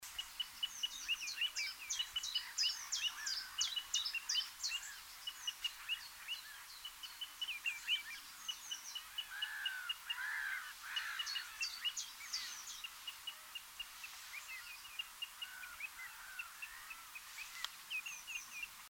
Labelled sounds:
Little Ringed Plover (Charadrius dubius)
- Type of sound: call
- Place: Ammersee-Ammer River mouth trails, Oberbayern, Bayern, Germany
- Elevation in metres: 550
- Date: 2017-04-20 10:00